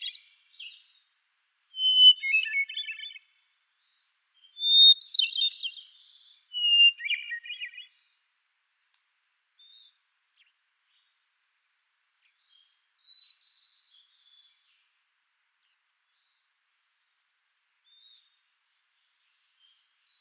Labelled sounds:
Hermit Thrush (Catharus guttatus)
- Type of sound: song